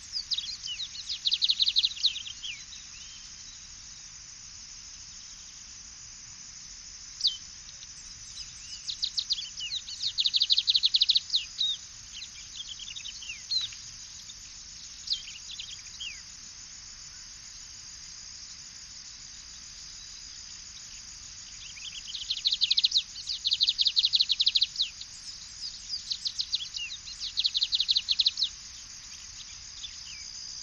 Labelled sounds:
Lined Seedeater (Sporophila lineola)
- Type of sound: song